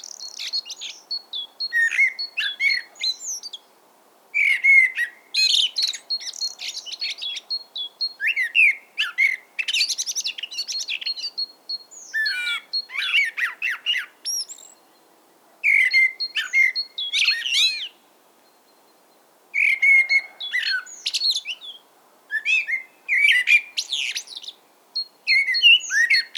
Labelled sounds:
Common Blackbird (Turdus merula)